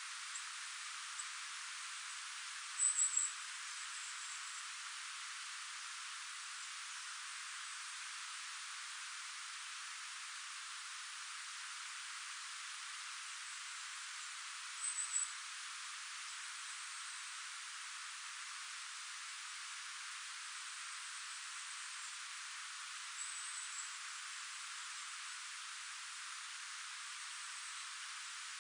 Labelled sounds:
Goldcrest (Regulus regulus)
- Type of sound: call